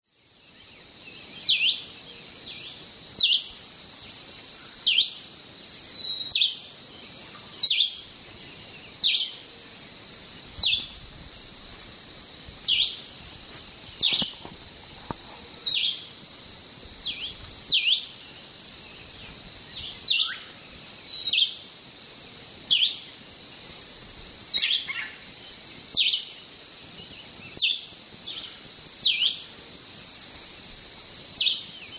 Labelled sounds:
Chivi Vireo (Vireo chivi)
- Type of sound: song
- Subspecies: griseobarbatus
- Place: Reserva Natural La Ceiba (Zapotillo - Loja) La Manga, Ecuador
- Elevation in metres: 550
- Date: 2015-04-20 08:00